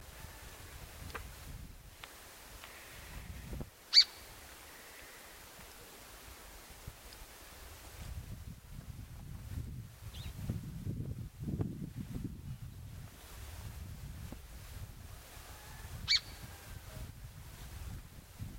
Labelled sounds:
White-browed Chat-Tyrant (Ochthoeca leucophrys)
- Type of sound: call
- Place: Bit east of Celendin, Cajamarca, Peru
- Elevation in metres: 2800
- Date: 2014-09-09 17:20
- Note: In scrub along the road up to the pass east of Celendin